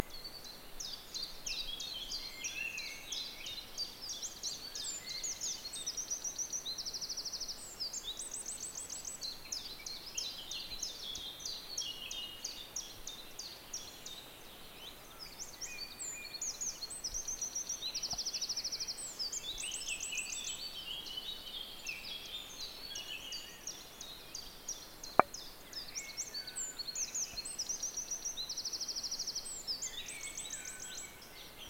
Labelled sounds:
Common Chiffchaff (Phylloscopus collybita)
- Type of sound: song
- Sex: male
- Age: adult
- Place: Dubrava, Brescki rajon, Brest Region, Belarus
- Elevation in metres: 160
- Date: 2022-04-17 09:13
- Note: I definitely hear Common Chiffchaff and Eurasian Blackcap here. Are there Eurasian Wren and Song Thrush too?